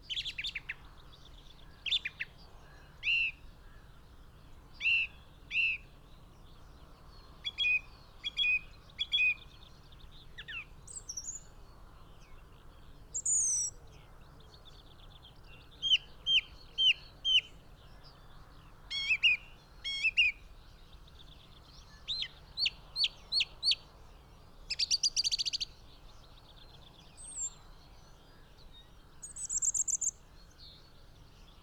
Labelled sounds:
Song Thrush (Turdus philomelos)
- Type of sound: song